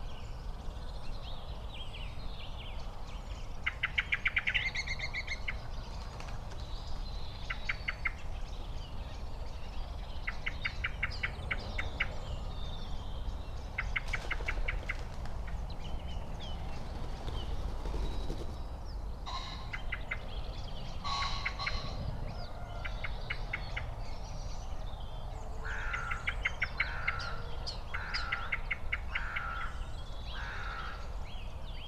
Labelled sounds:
Common Blackbird (Turdus merula)